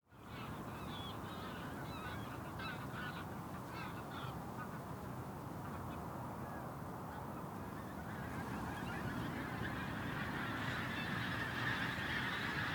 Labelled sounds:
Pink-footed Goose (Anser brachyrhynchus)
- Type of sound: flight call
- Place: Druridge Bay, Northumberland, England, United Kingdom
- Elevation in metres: 0
- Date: 2003-12-14 07:30